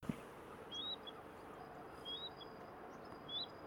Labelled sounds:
Black-necked Grebe (Podiceps nigricollis)
- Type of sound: call
- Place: Boulogne-sur-Mer, Pas-de-Calais, Hauts-de-France, France
- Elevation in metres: 60
- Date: 2019-11-03 11:30